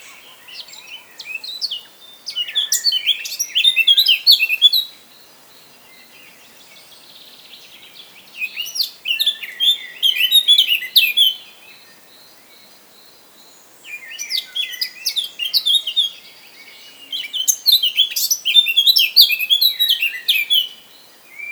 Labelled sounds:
Eurasian Blackcap (Sylvia atricapilla)
- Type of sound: song